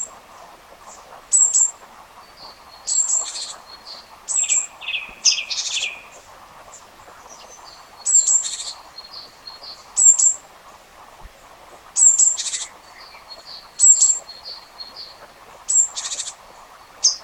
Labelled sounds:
Great Tit (Parus major)
- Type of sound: call